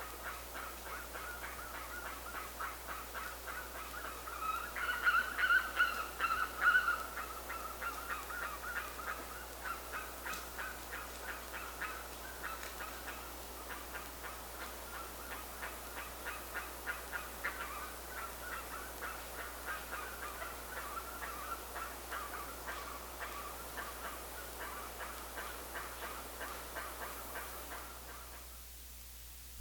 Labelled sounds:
Andean Guan (Penelope montagnii)
- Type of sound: call